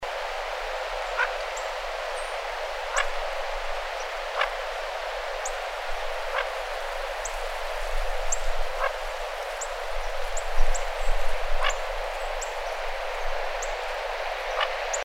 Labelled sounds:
Bufflehead (Bucephala albeola)
- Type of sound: call
- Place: Huntingdon Valley, PA, United States
- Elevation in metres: 50
- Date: 2011-11-12
- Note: female/imm male